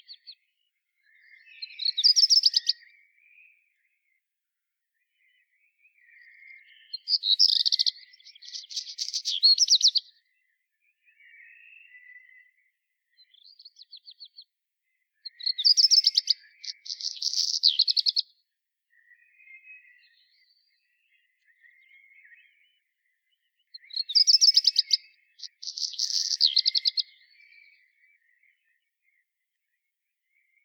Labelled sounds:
Black Redstart (Phoenicurus ochruros)
- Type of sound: song